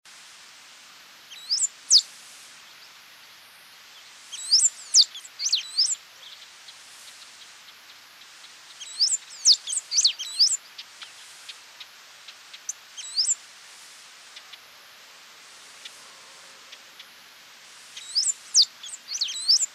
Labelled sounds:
Pampa Finch (Embernagra platensis)
- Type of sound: duet, song
- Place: Cimento Rio Branco, Rio Branco do Sul, Paraná, Brazil
- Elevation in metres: 1020
- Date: 1995-02-19 10:05
- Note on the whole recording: DCB 064-12